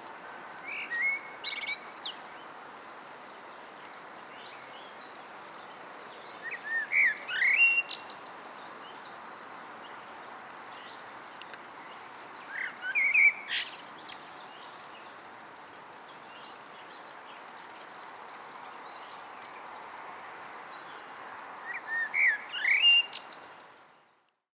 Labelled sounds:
Common Blackbird (Turdus merula)
- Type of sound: song